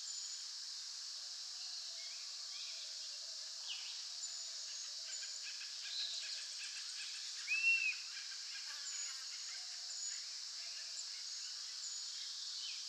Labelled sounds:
Dusky-capped Flycatcher (Myiarchus tuberculifer)
- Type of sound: call